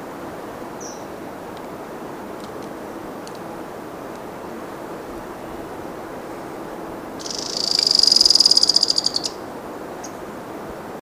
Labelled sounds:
Pale-tailed Canastero (Asthenes huancavelicae)